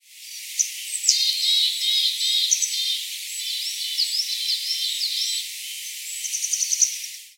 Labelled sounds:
Willow Tit (Poecile montanus)
- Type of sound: call
- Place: Riesewohld, Dithmarschen, Schleswig-Holstein, Germany
- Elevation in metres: 25
- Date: 2008-02-08
- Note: in needle forest